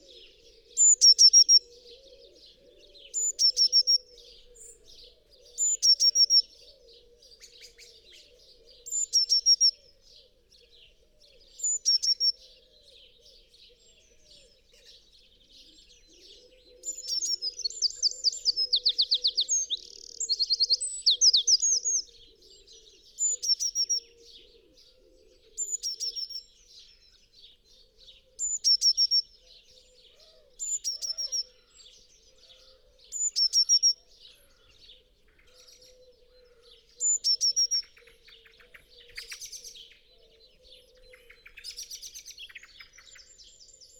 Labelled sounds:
Eurasian Blue Tit (Cyanistes caeruleus)
- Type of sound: call